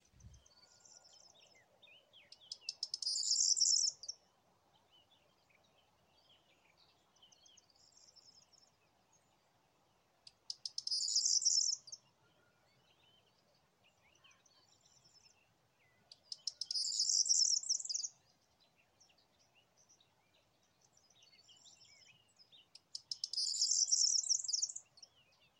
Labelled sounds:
Corn Bunting (Emberiza calandra)
- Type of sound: song
- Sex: male
- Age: adult
- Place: Zoljani, Općina Oprisavci, Brodsko-posavska županija, Croatia
- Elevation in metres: 80
- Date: 2021-04-04 08:00